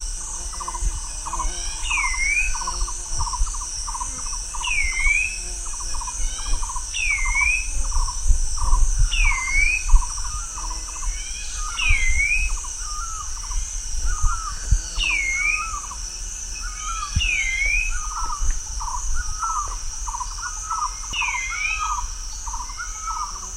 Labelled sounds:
Streaked Wren-Babbler (Gypsophila brevicaudata)
- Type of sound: call, song
- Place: Mae Wong, Kumpangpet, Thailand
- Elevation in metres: 1300
- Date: 2015-03-12 09:00